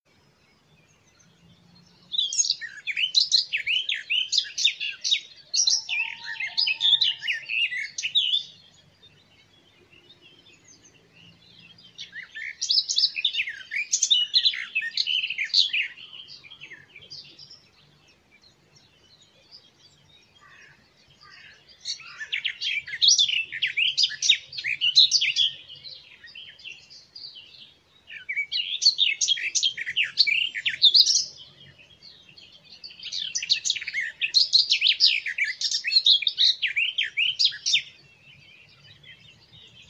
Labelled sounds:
Garden Warbler (Sylvia borin)
- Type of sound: song
- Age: adult
- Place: Ludwigsburg (near Schwieberdingen), Stuttgart, Baden-Württemberg, Germany
- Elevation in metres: 280
- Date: 2021-07-10 07:00
- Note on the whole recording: noise reduction 1st male